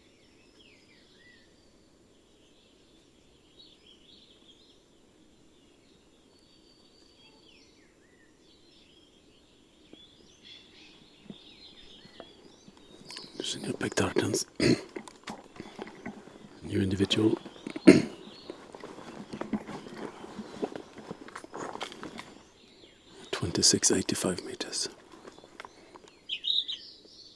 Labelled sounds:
Firethroat (Calliope pectardens)
- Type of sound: song